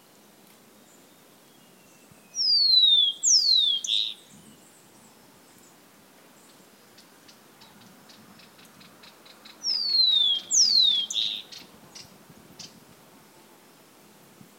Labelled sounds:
Rufous-collared Sparrow (Zonotrichia capensis)
- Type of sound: song